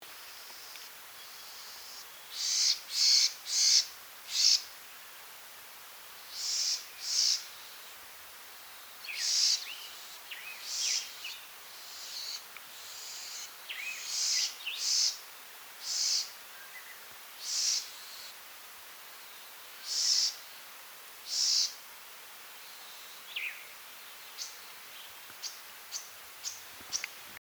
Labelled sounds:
Bewick's Wren (Thryomanes bewickii)
- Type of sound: call
- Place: Madera Canyon, trailhead area, Santa Cruz County, Arizona, United States
- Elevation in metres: 1700
- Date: 2019-07-20 18:30
- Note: About 15m away in oak-juniper-sycamore woodland/riparian